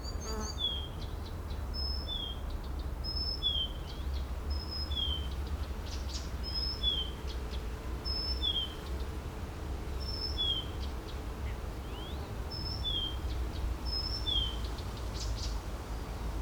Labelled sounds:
Blyth's Reed Warbler (Acrocephalus dumetorum)
- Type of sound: song